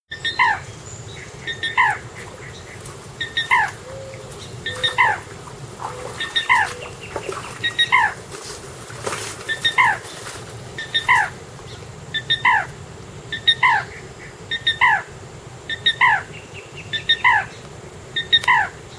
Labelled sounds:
Black Rail (Laterallus jamaicensis)
- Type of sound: call
- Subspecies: coturniculus
- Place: Bill Williams River National Wildlife Refuge, Mohave County, Arizona, United States
- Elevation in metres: 170
- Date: 2014-06-05 10:00
- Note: Classic "kicky derr" calls. Briefly saw the bird scurry through the bulrushes/cattails, started calling while walking past marsh habitat along the river